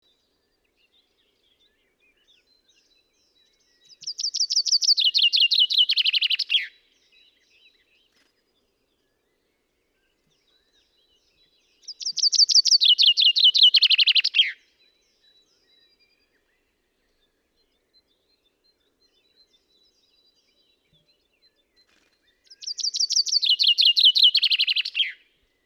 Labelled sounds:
Common Chaffinch (Fringilla coelebs)
- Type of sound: song
- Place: Lesches-en-Diois, Drome, Rhone-Alpes, France
- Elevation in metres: 950
- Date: 2013-05-27 06:30